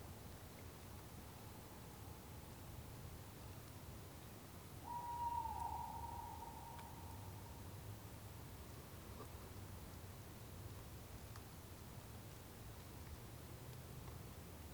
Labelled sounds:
Tawny Owl (Strix aluco)